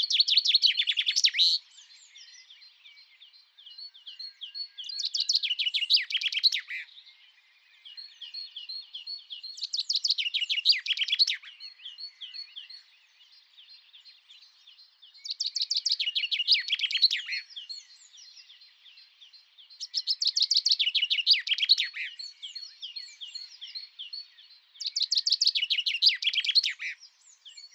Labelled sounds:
Common Chaffinch (Fringilla coelebs)
- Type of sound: song